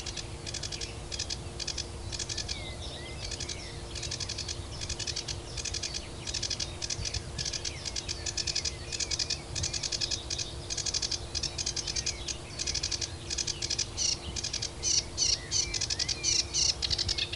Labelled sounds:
Sedge Warbler (Acrocephalus schoenobaenus)
- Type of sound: song